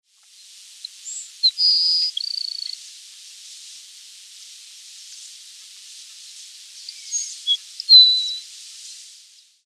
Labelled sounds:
Grassland Sparrow (Ammodramus humeralis)
- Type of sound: song
- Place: Saladillo, Buenos Aires, Argentina